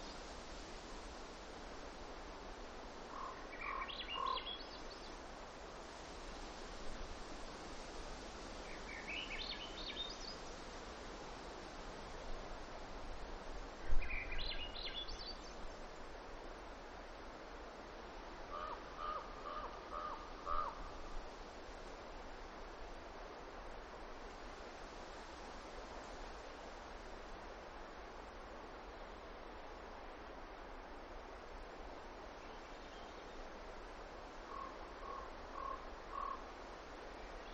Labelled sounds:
Swainson's Thrush (Catharus ustulatus)
- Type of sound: song